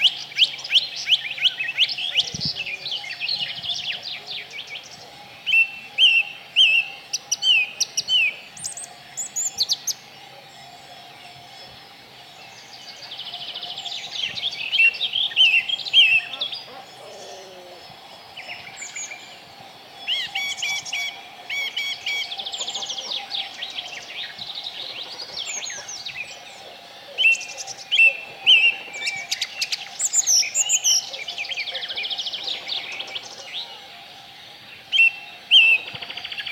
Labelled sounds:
Song Thrush (Turdus philomelos)
- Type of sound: song